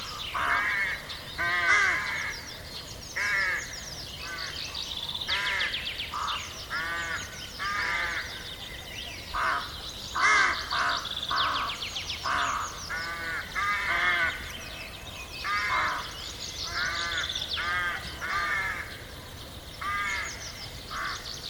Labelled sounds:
Rook (Corvus frugilegus)
- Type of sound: call
- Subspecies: frugilegus
- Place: Kuligow, Mazowieckie region, Poland
- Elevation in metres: 60
- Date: 2011-04-25
- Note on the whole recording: various calls of birds at a breeding colony